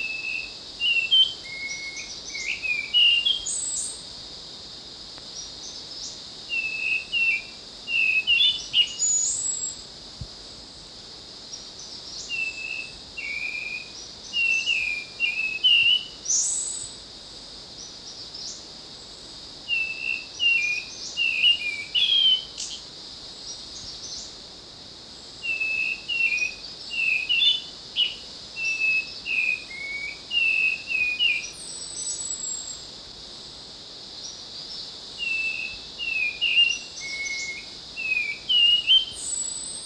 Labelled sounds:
Guadalcanal Thrush (Zoothera turipavae)
- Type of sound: song